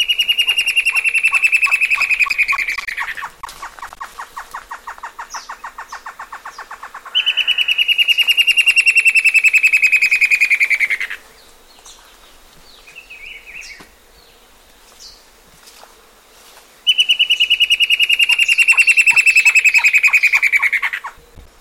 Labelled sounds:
White-browed Antbird (Myrmoborus leucophrys)
- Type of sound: song